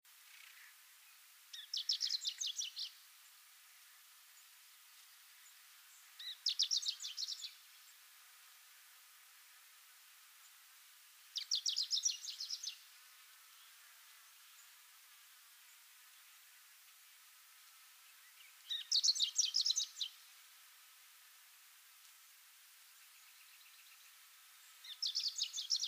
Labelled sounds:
Rufous-crowned Sparrow (Aimophila ruficeps)
- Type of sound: song
- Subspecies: scottii
- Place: Silver Creek, Cave Creek Canyon, Cochise County, Arizona, United States
- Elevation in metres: 1600
- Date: 2008-08-23